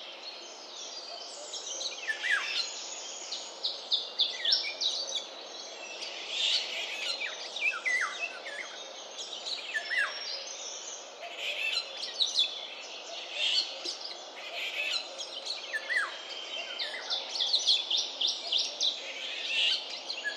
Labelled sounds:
Eurasian Golden Oriole (Oriolus oriolus)
- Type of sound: song